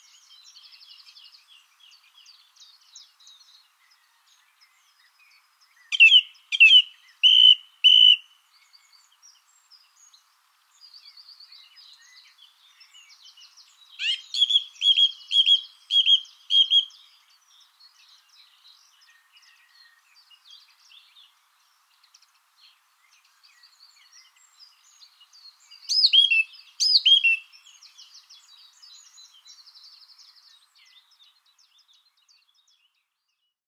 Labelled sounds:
Song Thrush (Turdus philomelos)
- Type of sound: song